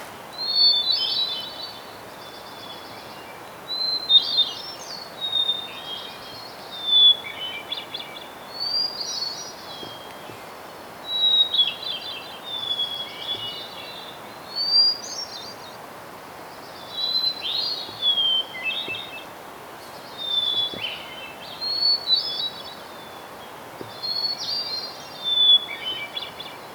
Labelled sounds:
Hermit Thrush (Catharus guttatus)
- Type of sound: song
- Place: Black Tusk, Squamish, Canada
- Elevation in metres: 1500
- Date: 2019-07-12 04:30
- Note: In the morning by the campsite